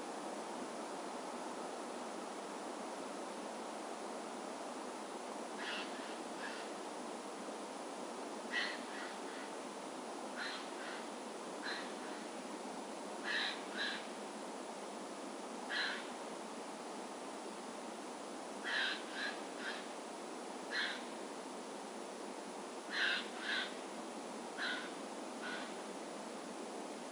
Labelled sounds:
Eurasian Jay (Garrulus glandarius)
- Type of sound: alarm call